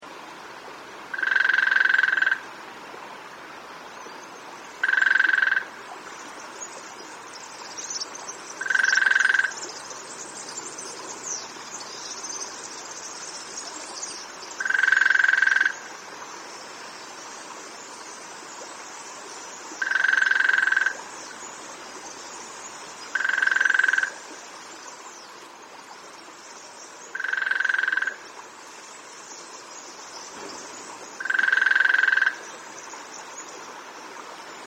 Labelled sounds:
Lesser Spotted Woodpecker (Dryobates minor)
- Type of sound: drumming
- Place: El Baix Llobregat (near Abrera), Barcelona, Catalunya, Spain
- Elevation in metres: 90
- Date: 2017-02-19 11:29